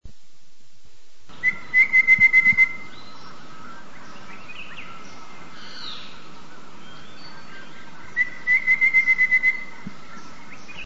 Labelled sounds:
Golden Babbler (Cyanoderma chrysaeum)
- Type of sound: song
- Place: Doi Chiang Dao, Thailand